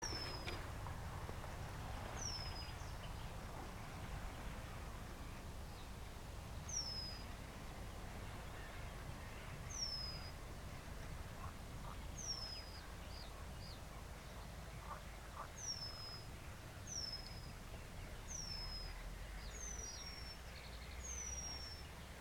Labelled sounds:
Eurasian Penduline Tit (Remiz pendulinus)
- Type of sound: call
- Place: Kriushi, Kozlovskiy Rayon, Chuvashia, Russian Federation
- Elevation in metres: 50
- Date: 2018-06-07 10:30